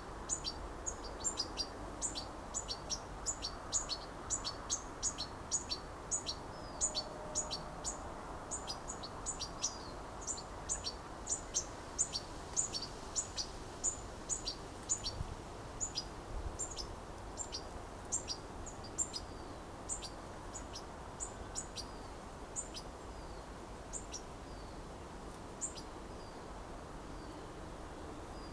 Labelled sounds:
European Goldfinch (Carduelis carduelis)